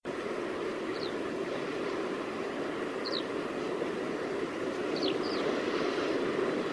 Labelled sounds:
Eurasian Skylark (Alauda arvensis)
- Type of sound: call
- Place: Landsort, Sweden
- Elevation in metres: 75
- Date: 2012-10-22
- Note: A migrating bird very high overhead